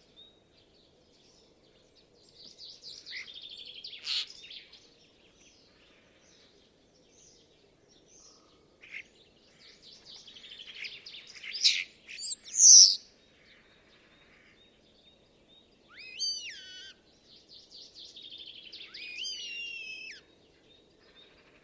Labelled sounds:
Common Starling (Sturnus vulgaris)
- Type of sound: song